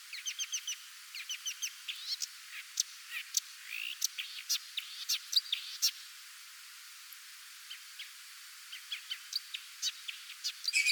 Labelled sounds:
Marsh Warbler (Acrocephalus palustris)
- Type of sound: song